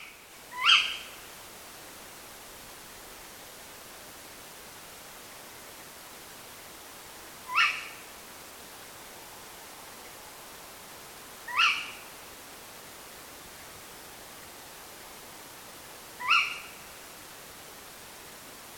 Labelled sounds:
Tawny Owl (Strix aluco)
- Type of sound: call
- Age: adult
- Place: Franche, Worcestershire, England, United Kingdom
- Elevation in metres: 50
- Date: 2021-08-24 03:00
- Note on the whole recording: No modification or filtering. Recorded with a Olypus WS852 handheld recorder. Bird calling c25m away from mature Oak tree in back garden